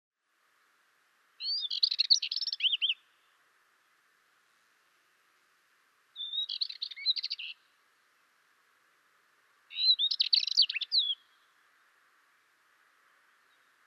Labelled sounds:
Spectacled Warbler (Curruca conspicillata)
- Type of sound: song
- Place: Paul do Serra, Madeira, Portugal
- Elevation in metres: 1400
- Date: 2017-06-04 13:00